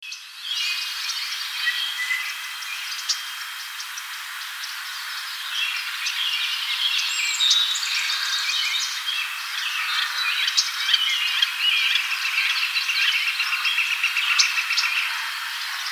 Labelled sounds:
Wood Duck (Aix sponsa)
- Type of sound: call
- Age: adult
- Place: Whitaker Ponds Nature Park, Portland, Multnomah County, Oregon, United States
- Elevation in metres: 0
- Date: 2019-04-21 14:48